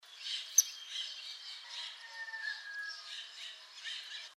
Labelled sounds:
Plain-capped Starthroat (Heliomaster constantii)
- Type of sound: call
- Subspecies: pinicola
- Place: Alamos, Sonora, Mexico
- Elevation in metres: 300
- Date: 2018-07-22 13:38